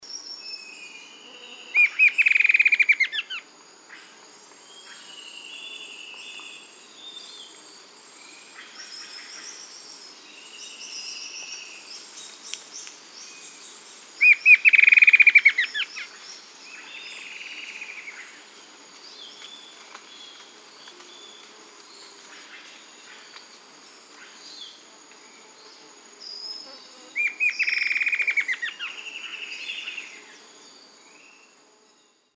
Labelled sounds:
Rufous-margined Antwren (Herpsilochmus rufimarginatus)
- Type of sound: song
- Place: RPPN Estação Veracel, Porto Seguro, Bahia, Brazil
- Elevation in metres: 80
- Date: 2001-11-06 09:44